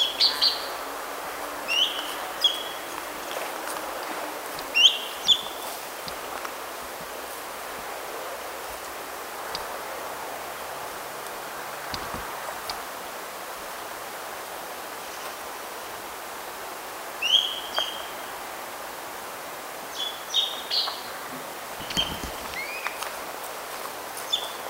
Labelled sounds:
Ashy Drongo (Dicrurus leucophaeus)
- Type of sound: song